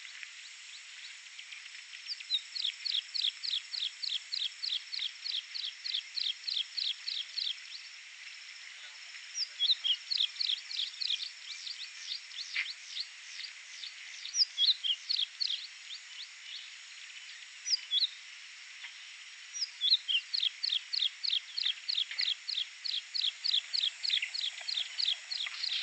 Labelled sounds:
Short-winged Cisticola (Cisticola brachypterus)
- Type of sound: song